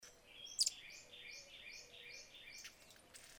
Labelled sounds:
Blue-throated Mountaingem (Lampornis clemenciae)
- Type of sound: call
- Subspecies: bessophilus
- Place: Portal, Arizona, United States
- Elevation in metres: 1400
- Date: 2011-06-01 06:31
- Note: chirp interaction call in flight